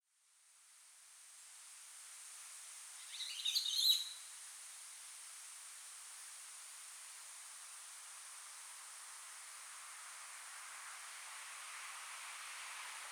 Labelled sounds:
Andaman Cuckooshrike (Coracina dobsoni)
- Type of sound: call
- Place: Kalatang, South Andaman County, Andaman and Nicobar Islands, India
- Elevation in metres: 90
- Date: 2022-12-12 12:30